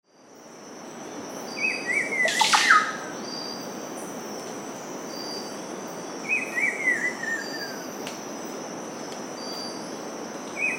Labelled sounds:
Russet-backed Oropendola (Psarocolius angustifrons)
- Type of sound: song
- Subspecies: alfredi
- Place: ACM Riberas del Zamora, Limón Indanza, Morona Santiago, Ecuador
- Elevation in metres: 650
- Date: 2014-01-23 09:30